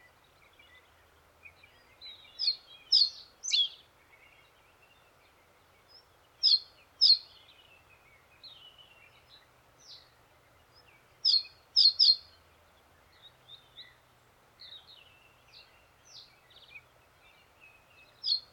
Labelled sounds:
Common Reed Bunting (Emberiza schoeniclus)
- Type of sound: song